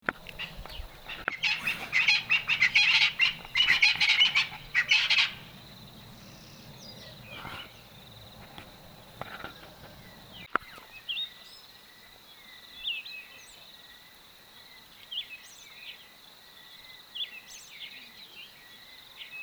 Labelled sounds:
Natal Spurfowl (Pternistis natalensis)
- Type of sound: call
- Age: adult
- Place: Armika along Vetriver, Wesselsbron, Free State, South Africa
- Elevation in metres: 1300
- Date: 2019-10-24 18:00